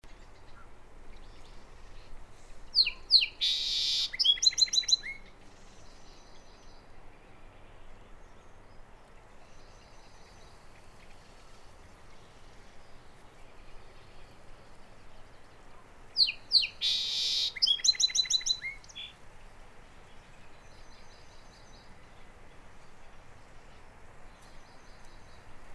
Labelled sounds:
Song Sparrow (Melospiza melodia)
- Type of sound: song
- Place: Swan Lake, Victoria, Vancouver Island, BC, Canada
- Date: 2013-02-26 10:24